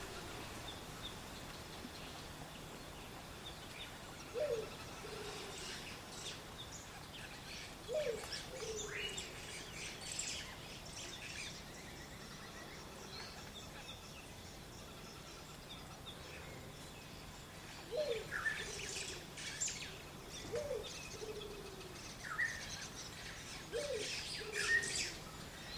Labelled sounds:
Mourning Collared Dove (Streptopelia decipiens)
- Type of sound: song
- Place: Buffalo Springs and Samburu Reserves, Isiolo, Kenya
- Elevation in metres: 850
- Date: 2015-04-04 07:30